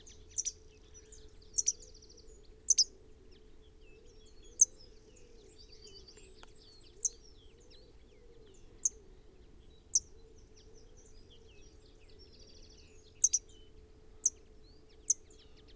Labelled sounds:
White Wagtail (Motacilla alba)
- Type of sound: begging call, call
- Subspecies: yarrellii
- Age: juvenile
- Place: Ryedale District, North Yorkshire, England, United Kingdom
- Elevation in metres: 90
- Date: 2019-07-15 07:04
- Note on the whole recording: Pied wagtail call ... not filtered ... parabolic ... background noise ... initial problems identifying the call